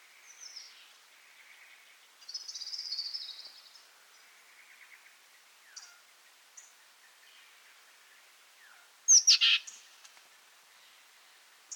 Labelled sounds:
Oak Titmouse (Baeolophus inornatus)
- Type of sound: call